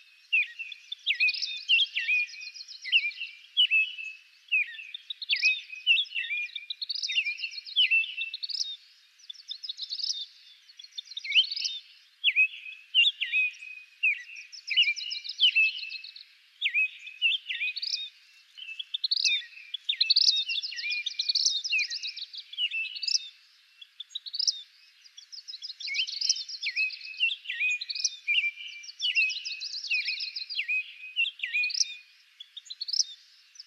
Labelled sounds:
Summer Tanager (Piranga rubra)
- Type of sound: dawn song